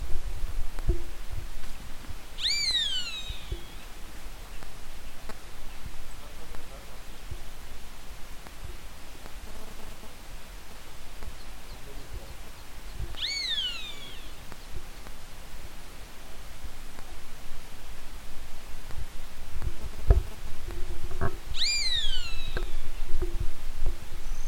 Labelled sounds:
Roadside Hawk (Rupornis magnirostris)
- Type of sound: song
- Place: San Andrés de Cuerquía, Antioquia, Colombia
- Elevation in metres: 2600
- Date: 2016-04-20 08:30
- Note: Adult male flying under the canopy of montane forest at forest edge. Recording distance was 20 meters. The cut was amplified ( 4 db)